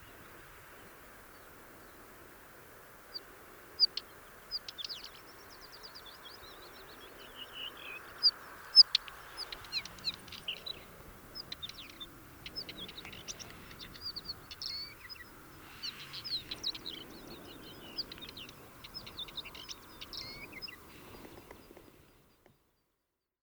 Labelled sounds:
Northern Wheatear (Oenanthe oenanthe)